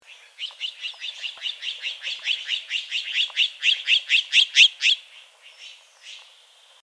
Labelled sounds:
Mexican Jay (Aphelocoma wollweberi)
- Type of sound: flight call
- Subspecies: couchii
- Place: Boot Springs Trail, Big Bend National Park, Brewster Co., Texas, United States
- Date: 2009-05-18 09:00